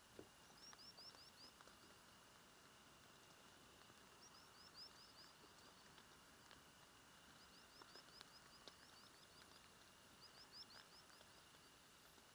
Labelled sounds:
Common Sandpiper (Actitis hypoleucos)
- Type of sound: nocturnal flight call
- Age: adult
- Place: Cabane Vauban (near Carolles), Manche, Normandie, France
- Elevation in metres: 40
- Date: 2023-08-19 04:05